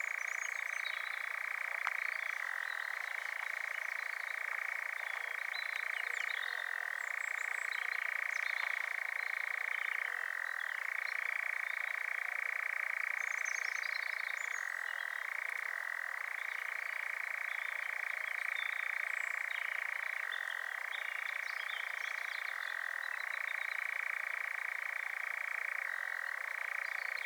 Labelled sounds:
European Nightjar (Caprimulgus europaeus)
- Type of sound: song